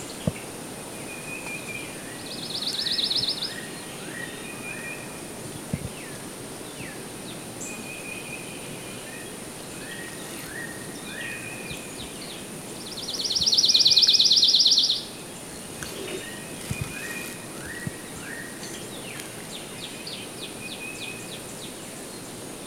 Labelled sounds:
Pine Warbler (Setophaga pinus)
- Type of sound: song